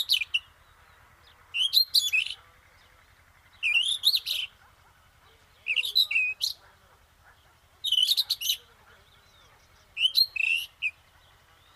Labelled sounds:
Rufous-tailed Scrub Robin (Cercotrichas galactotes)
- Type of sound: song